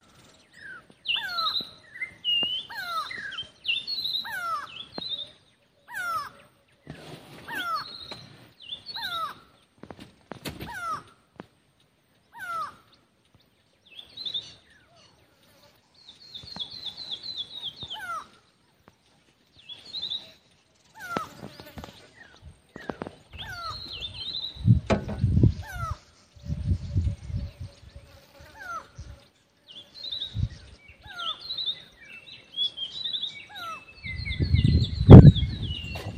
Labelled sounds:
Grey Go-away-bird (Crinifer concolor)
- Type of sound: call
- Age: adult
- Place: Nyerere Np, Rufiji, Pwani Region, Tanzania
- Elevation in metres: 60
- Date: 2024-04-13 04:23
- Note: one of the 3 birds seen sitting on top of a tree near the road